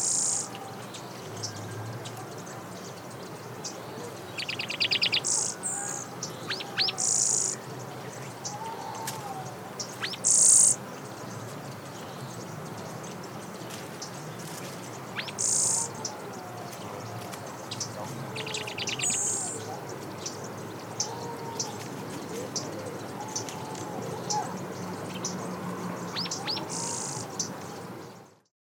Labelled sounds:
Spotted Towhee (Pipilo maculatus)